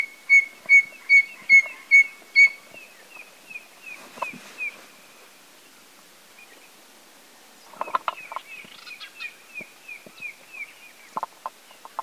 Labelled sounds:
Red-crested Korhaan (Lophotis ruficrista)
- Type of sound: song
- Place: Wolmaransstad, Southern DC, North West, South Africa
- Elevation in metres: 1500
- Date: 2016-02-15 06:00